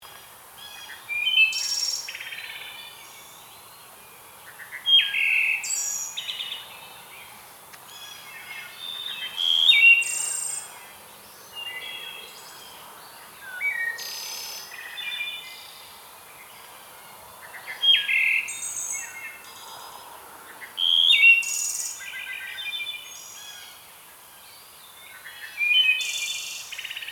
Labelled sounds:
Wood Thrush (Hylocichla mustelina)
- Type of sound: dawn song, song
- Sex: male
- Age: adult
- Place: Stephens State Forest - Middle Area Campground, Lucas County, Iowa, United States
- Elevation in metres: 320
- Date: 2023-07-15 05:00